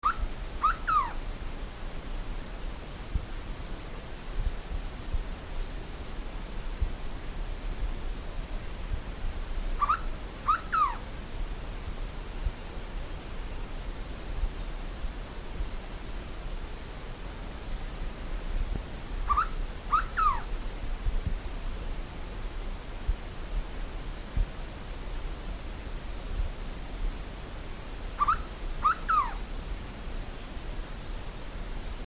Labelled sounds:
Hooded Berryeater (Carpornis cucullata)
- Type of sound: song
- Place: RPPN Prima Luna, Nova Trento, Santa Catarina, Brazil
- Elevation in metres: 1000
- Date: 2010-01-20 13:00